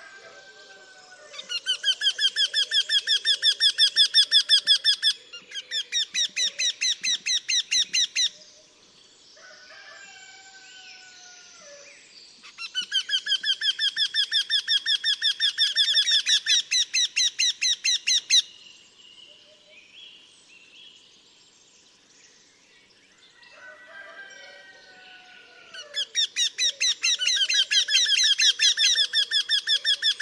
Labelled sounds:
Eurasian Wryneck (Jynx torquilla)